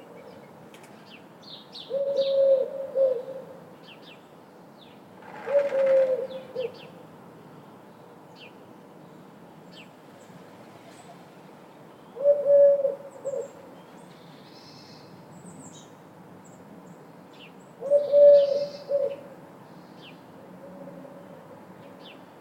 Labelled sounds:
Eurasian Collared Dove (Streptopelia decaocto)
- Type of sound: song